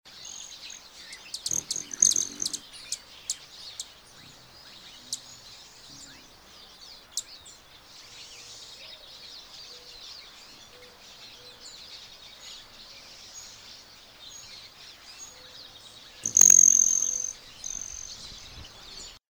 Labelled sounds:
Broad-tailed Hummingbird (Selasphorus platycercus)
- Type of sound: call
- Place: Portal, Arizona, United States
- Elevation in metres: 1400
- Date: 2013-04-18 07:14
- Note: adult male near feeder